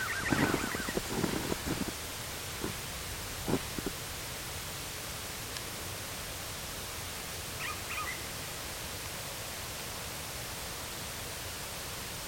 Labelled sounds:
Siberian Jay (Perisoreus infaustus)
- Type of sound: song
- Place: Lövåsen, Dalarna, Sweden
- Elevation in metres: 850
- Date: 2016-03-13 06:00
- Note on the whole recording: Jay sized bird briefly seen at a distance. Siberian Jay? More typical Siberian Jay type calls at 06:00 and 06:33. During at least parts of the recordings from Lövåsen, the bird was seen singing from a spruce tree top